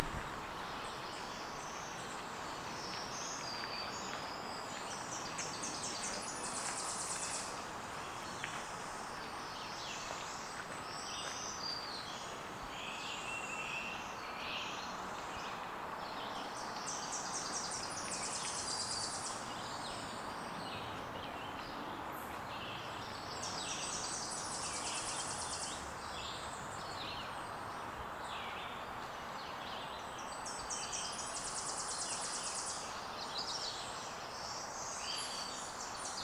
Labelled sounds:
Tennessee Warbler (Leiothlypis peregrina)
- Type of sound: song
- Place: Rockefeller State Park Preserve, Sleepy Hollow, New York, United States
- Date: 2018-05-18 07:40
- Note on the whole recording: Migrant. Same bird from earlier, but more distant